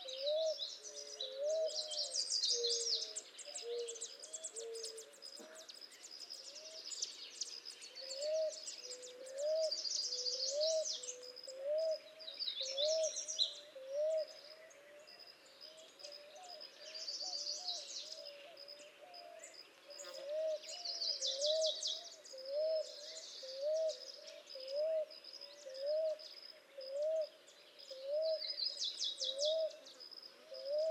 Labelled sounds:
Common Ground Dove (Columbina passerina)
- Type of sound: song